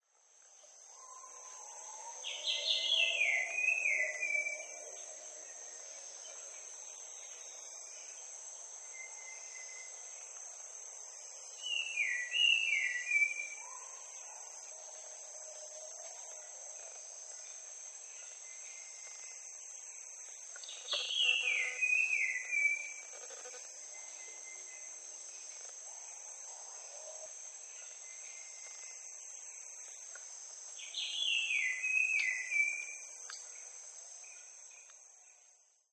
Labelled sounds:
Sooty-capped Babbler (Malacopteron affine)
- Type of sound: duet
- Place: Lenggor Forest, Johor, Malaysia
- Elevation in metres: 60
- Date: 2023-08-04 09:30